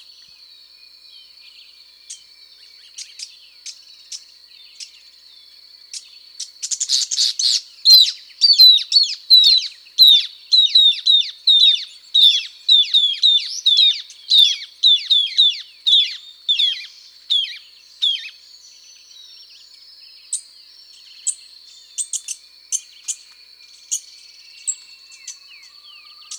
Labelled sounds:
Orange-eyed Thornbird (Phacellodomus erythrophthalmus)